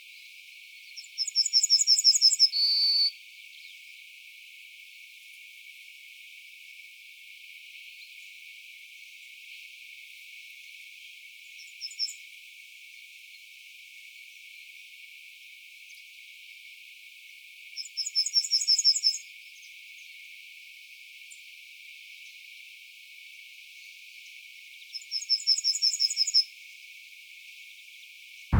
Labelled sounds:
Yellowhammer (Emberiza citrinella)
- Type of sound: song